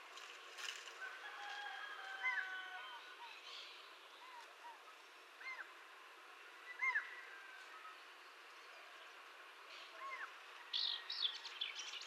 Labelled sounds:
Sinaloa Crow (Corvus sinaloae)
- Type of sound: call